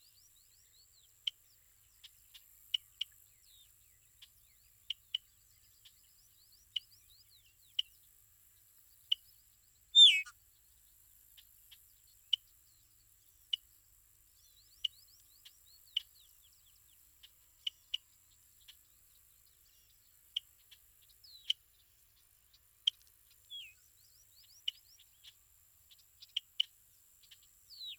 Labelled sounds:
Red-winged Blackbird (Agelaius phoeniceus)